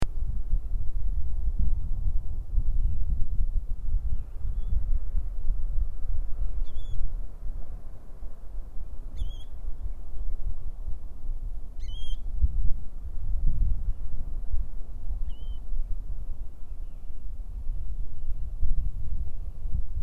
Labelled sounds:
American Golden Plover (Pluvialis dominica)
- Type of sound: flight call
- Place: Rio Gallegos, Güer Aike, Santa Cruz, Argentina
- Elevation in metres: 10
- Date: 2021-02-16 12:00
- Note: playera, mas grande que rabadilla blanca - mas chico que playero rojizo. No observada, grabada en vuelo mientras veía otras aves